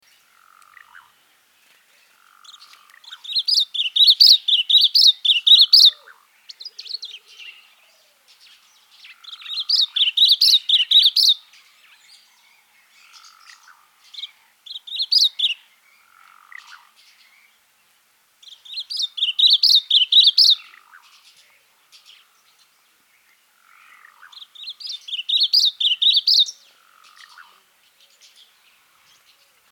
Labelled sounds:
Red-faced Crombec (Sylvietta whytii)
- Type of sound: song
- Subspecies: jacksoni
- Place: Ndutu Safari Lodge, Ngorongoro, Arusha Region, Tanzania
- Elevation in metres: 1600
- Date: 2017-11-03 06:44